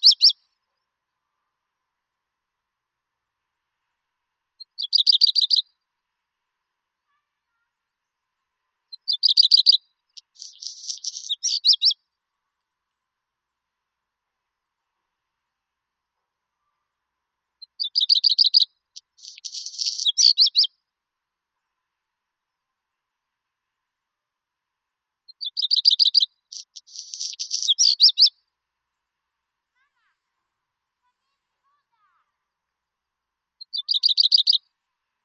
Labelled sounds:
Black Redstart (Phoenicurus ochruros)
- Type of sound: song